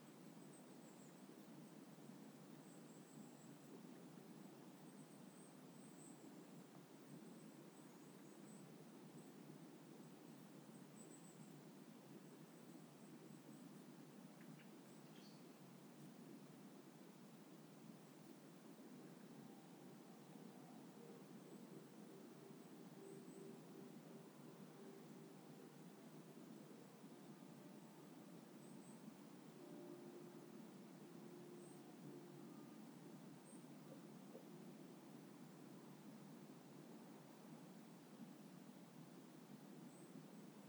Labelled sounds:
Goldcrest (Regulus regulus)
- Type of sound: call